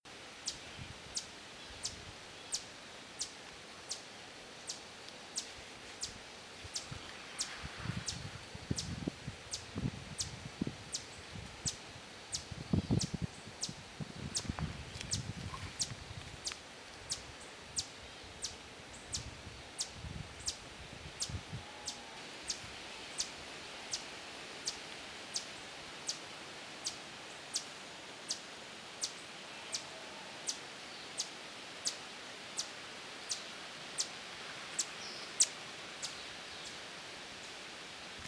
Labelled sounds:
Black-throated Mango (Anthracothorax nigricollis)
- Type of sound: song
- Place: Caturaí-Goiás Rio dos peixes, Brazil
- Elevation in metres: 700
- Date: 2023-05-25 7:14